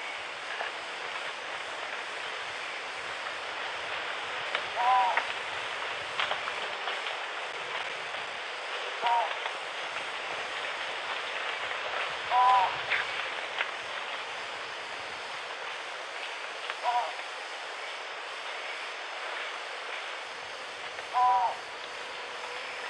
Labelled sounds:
Broad-billed Motmot (Electron platyrhynchum)